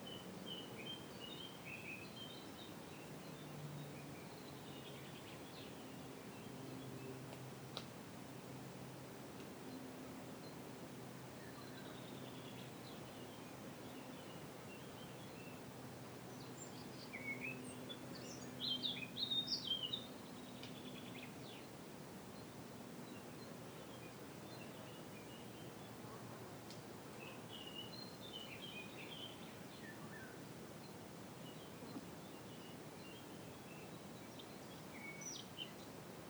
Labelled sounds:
Eurasian Blackcap (Sylvia atricapilla)